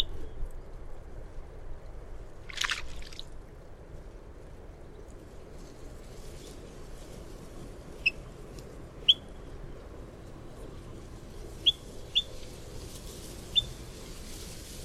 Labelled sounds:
Little Grebe (Tachybaptus ruficollis)